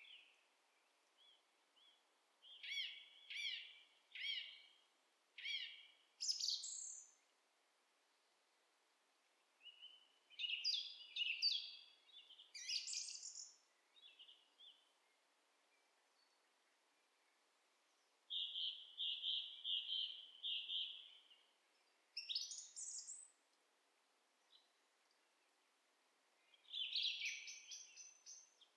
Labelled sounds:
Song Thrush (Turdus philomelos)
- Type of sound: song